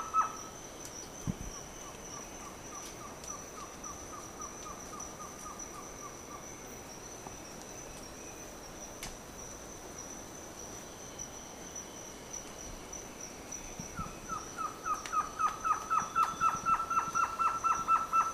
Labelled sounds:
Green-backed Trogon (Trogon viridis)
- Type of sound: song